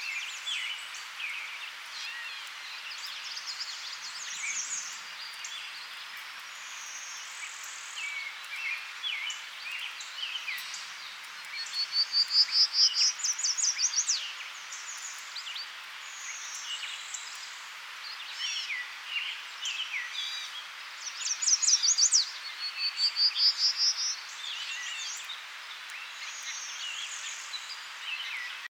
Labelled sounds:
Prairie Warbler (Setophaga discolor)